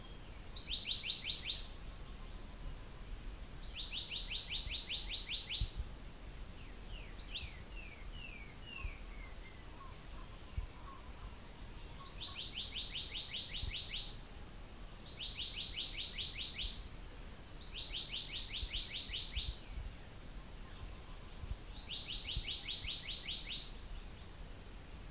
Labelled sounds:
Black-naped Monarch (Hypothymis azurea)
- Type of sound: song
- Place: SAFE project, Sabah, Borneo, Malaysia
- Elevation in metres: 479
- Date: 2019-11-18 06:04
- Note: Sound recorded at the edge of a 100-ha forest plot. Audio amplified: 10dB